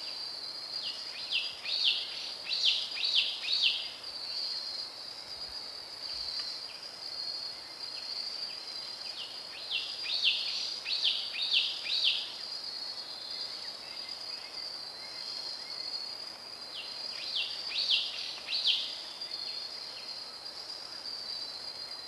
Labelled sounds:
Yellow-green Grosbeak (Caryothraustes canadensis)
- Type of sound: dawn song